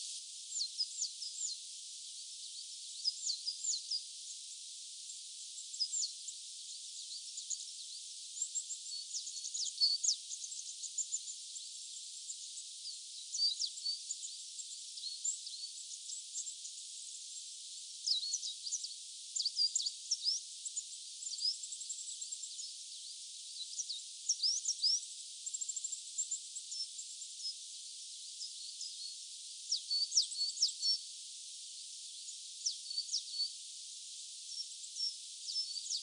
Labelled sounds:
Coal Tit (Periparus ater)
- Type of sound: call, song
- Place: Siebentischwald, Augsburg, Bavarian Swabia, Bavaria (rew-SÜD-nord-2tan), Germany
- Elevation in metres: 500
- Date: 2016-03-06 12:00
- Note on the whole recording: "& quiet contact call" -- in mixed forest -- sound was trapped